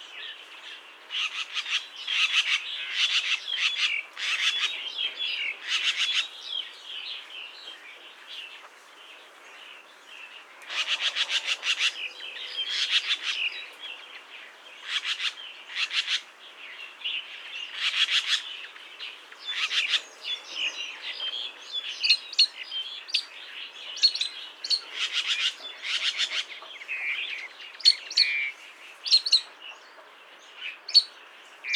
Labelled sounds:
Red-billed Blue Magpie (Urocissa erythroryncha)
- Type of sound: song